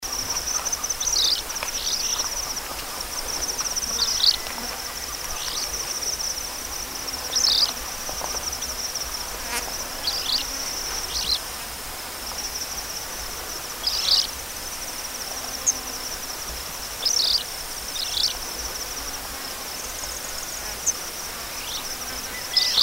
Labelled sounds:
Madagascar Lark (Eremopterix hova)
- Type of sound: song
- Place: Mahajanga, Madagascar
- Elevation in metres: 40
- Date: 2013-12-03 07:00